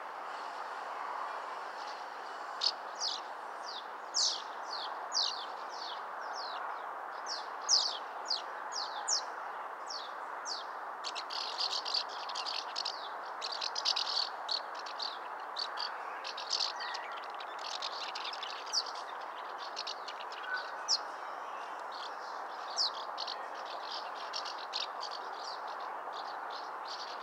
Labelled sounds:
Common House Martin (Delichon urbicum)
- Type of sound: flight call